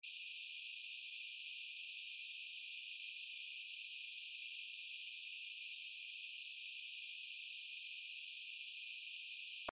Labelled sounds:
Dunnock (Prunella modularis)
- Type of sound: call
- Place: Elbrusskiy rayon, Kabardino-Balkarskaya Republits, Russian Federation
- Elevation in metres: 1500
- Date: 2016-10-13 08:00